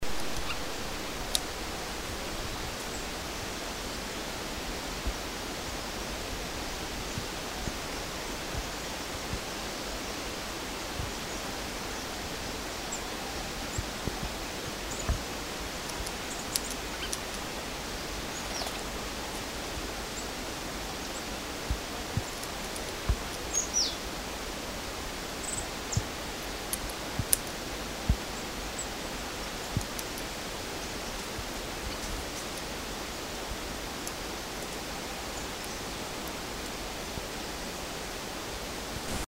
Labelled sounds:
Brown-fronted Woodpecker (Dendrocoptes auriceps)
- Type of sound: call
- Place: Pangot, Uttarakhand, India
- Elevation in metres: 2500
- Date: 2011-03-01
- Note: A pair foraging quite close, at eye level next to the road